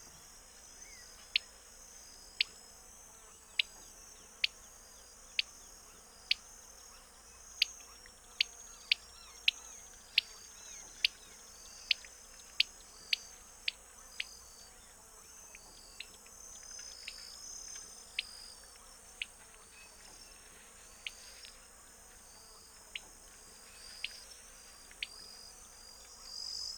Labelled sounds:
Black-backed Water Tyrant (Fluvicola albiventer)